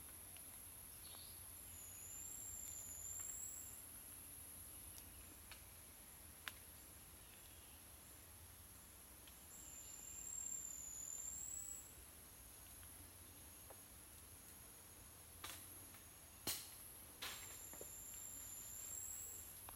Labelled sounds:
Golden-crowned Spadebill (Platyrinchus coronatus)
- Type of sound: song
- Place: Centenario Fragment (Restricted), Panama
- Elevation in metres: 180
- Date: 2021-06-03 08:00